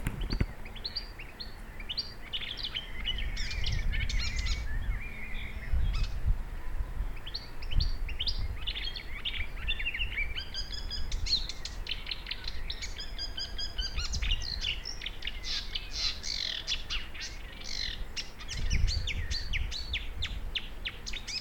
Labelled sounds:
Marsh Warbler (Acrocephalus palustris)
- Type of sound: dawn song, flight call, song
- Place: Vorpommern-Greifswald (near Mesekenhagen), Mecklenburg-Vorpommern, Germany
- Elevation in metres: 0
- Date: 2018-05-17 06:00